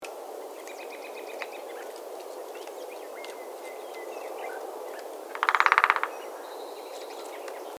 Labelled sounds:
Downy Woodpecker (Dryobates pubescens)
- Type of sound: drumming
- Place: Chatfield State Park, Douglas Co., Colorado, United States
- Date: 2008-04-05 10:00